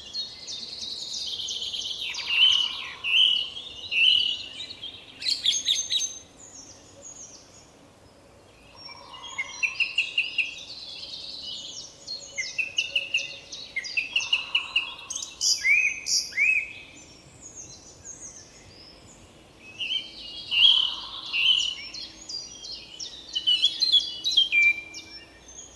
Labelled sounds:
Song Thrush (Turdus philomelos)
- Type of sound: song